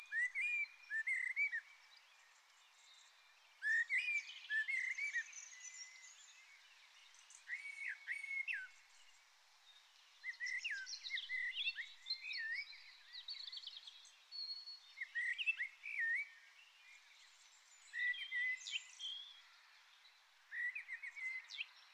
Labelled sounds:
Common Blackbird (Turdus merula)
- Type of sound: song
- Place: F44 - LA-CHAPELLE-SUR-ERDRE, center, France
- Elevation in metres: 30
- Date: 2024-01-06 08:01